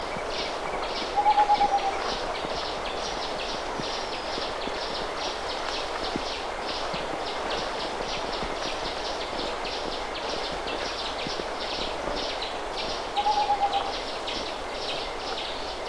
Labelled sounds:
White-throated Screech Owl (Megascops albogularis)
- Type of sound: song
- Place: Guaramacal NP, Trujillo, Venezuela
- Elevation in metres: 1600
- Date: 1997-12-29 06:00
- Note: ID certainty 90%. (Archiv. tape 62 side B track 8 seq. C)